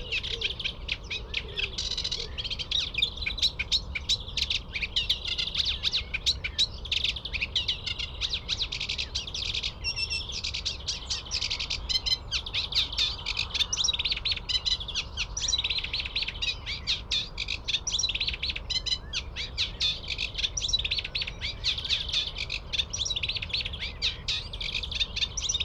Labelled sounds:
Eurasian Reed Warbler (Acrocephalus scirpaceus)
- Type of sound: song